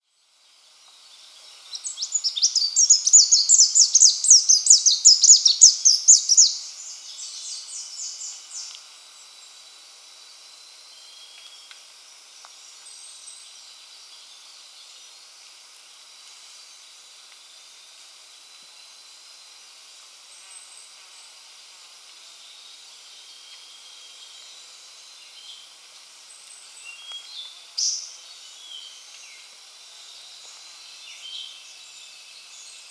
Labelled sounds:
Warbling White-eye (Zosterops japonicus)
- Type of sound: song
- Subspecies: montanus
- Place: Gunung Mahawu, Minahasa, North Sulawesi, Indonesia
- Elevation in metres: 1300
- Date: 2023-07-26 17:47